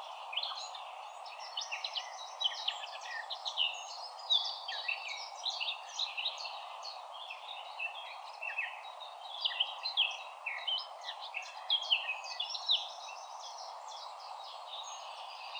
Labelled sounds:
Eurasian Blackcap (Sylvia atricapilla)
- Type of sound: song